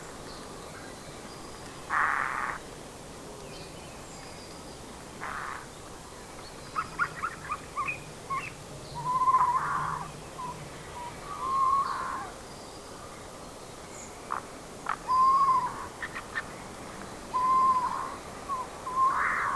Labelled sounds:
Eurasian Jay (Garrulus glandarius)